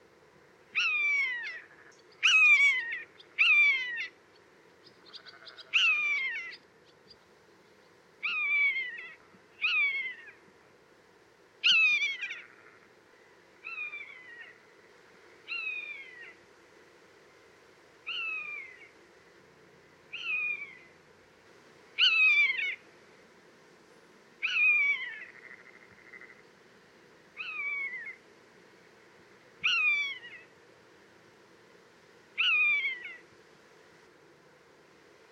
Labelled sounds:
Common Buzzard (Buteo buteo)
- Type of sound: flight call
- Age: adult
- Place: Ireland (near Crumlin), Antrim And Newtownabbey, Northern Ireland, Ireland
- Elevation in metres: 80
- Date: 2019-07-16 15:00
- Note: Buzzard flight call. Some filtering used to remove noise from local airport but no shortening of calls. Recording made close to nest site. Recording equipment : Telinga Parabolic mic and Sony D100 recorder